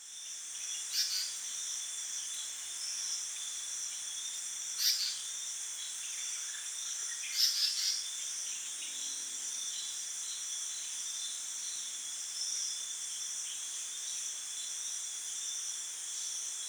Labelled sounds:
Red-bellied Paradise Flycatcher (Terpsiphone rufiventer)
- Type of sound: call
- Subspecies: nigriceps
- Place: Wulki Farm, Careysburg, Montserrado, Liberia
- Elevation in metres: 30
- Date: 2018-05-05 18:00
- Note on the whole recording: Two birds (possibly only one calling) shortly before dusk